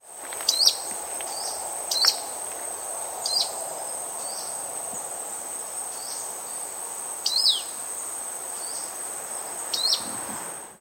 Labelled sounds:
Black-throated Antbird (Myrmophylax atrothorax)
- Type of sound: call
- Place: Montsinéry-Tonnegrande, Rivière des Cascades, French Guiana
- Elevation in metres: 10
- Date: 2019-10-19 17:30